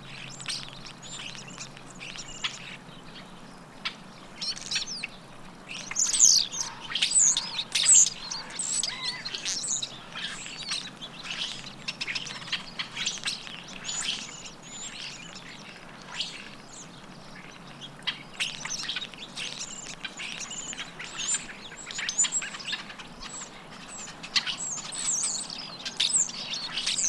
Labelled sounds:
Brewer's Blackbird (Euphagus cyanocephalus)